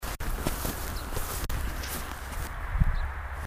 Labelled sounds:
Richard's Pipit (Anthus richardi)
- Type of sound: flight call
- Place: Lotnisko Jastarnia (near Jastarnia), Puck County, Pomeranian Voivodeship, Poland
- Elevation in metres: 0
- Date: 2013-10-13 15:00
- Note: The recording was not modified. The bird flushed from a grassy airport